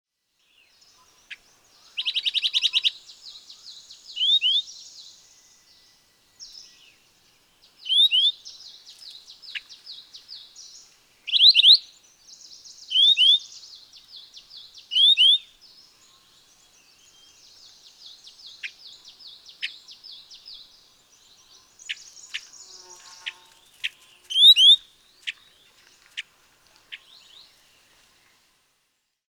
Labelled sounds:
Long-tailed Minivet (Pericrocotus ethologus)
- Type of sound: call
- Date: 2019-04-20 5:56